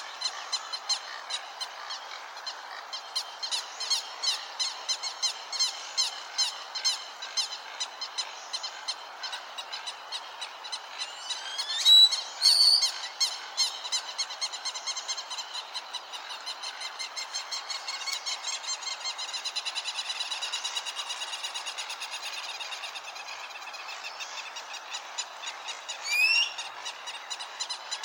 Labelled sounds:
Southern Lapwing (Vanellus chilensis)
- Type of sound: song